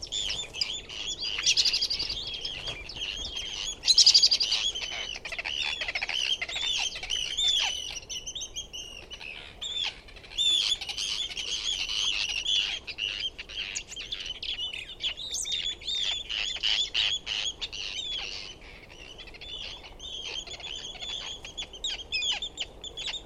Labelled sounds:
Arctic Tern (Sterna paradisaea)
- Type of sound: call